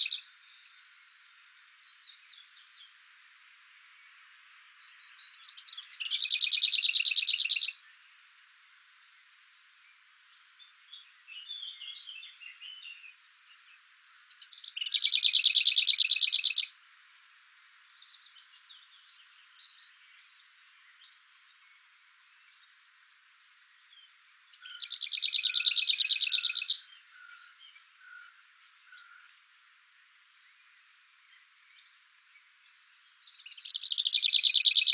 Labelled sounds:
Lesser Whitethroat (Curruca curruca)
- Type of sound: song